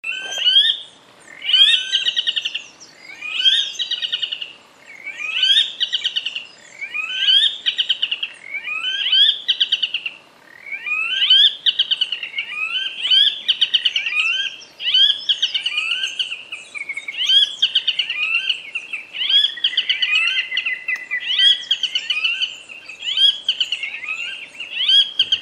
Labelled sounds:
Blackish Rail (Pardirallus nigricans)
- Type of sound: song
- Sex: female, male
- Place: Nerópolis, Goiás-Fundação Paulo de Tarso, Brazil
- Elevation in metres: 850
- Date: 2017-09-13 08:15